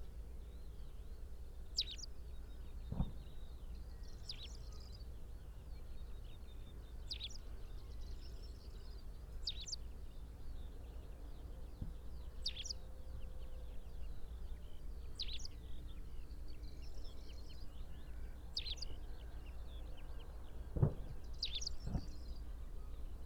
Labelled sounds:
White Wagtail (Motacilla alba)